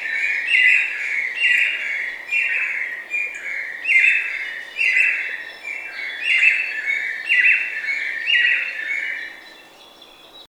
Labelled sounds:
Singing Quail (Dactylortyx thoracicus)
- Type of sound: song